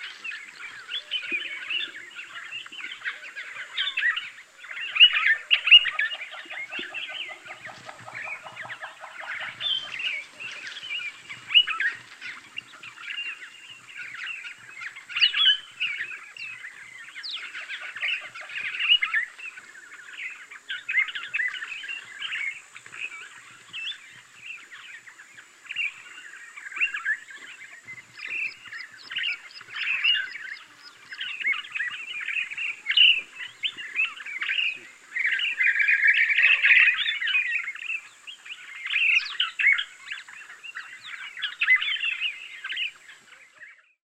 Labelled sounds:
Pale-winged Starling (Onychognathus nabouroup)